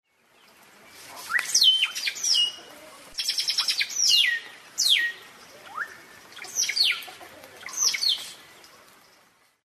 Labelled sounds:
Scrub Blackbird (Dives warczewiczi)
- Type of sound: song
- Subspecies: warczewiczi
- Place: Carretera Nueva Fátima - Portachuelo, Sozoranga, Loja, Ecuador
- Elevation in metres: 1600
- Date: 2011-08-25 08:00